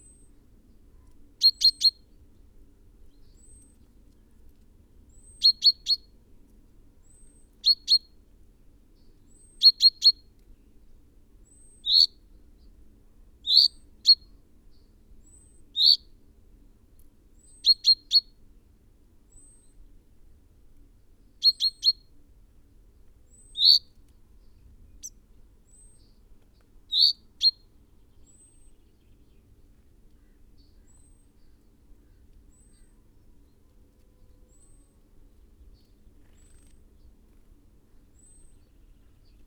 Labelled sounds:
Common Chaffinch (Fringilla coelebs)
- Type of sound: call